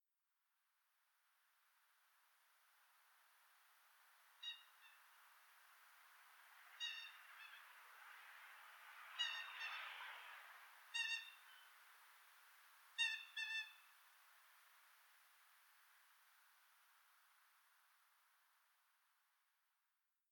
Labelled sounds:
Eurasian Coot (Fulica atra)
- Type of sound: nocturnal flight call
- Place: Bielefeld, Detmold, Nordrhein-Westfalen, Germany
- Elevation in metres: 90
- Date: 2021-03-07 01:23
- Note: NocMig recording (Olympus LS-14)